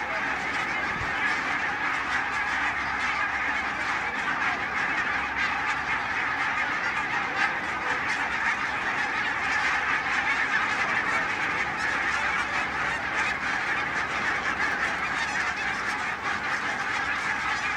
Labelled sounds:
Barnacle Goose (Branta leucopsis)
- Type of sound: flight call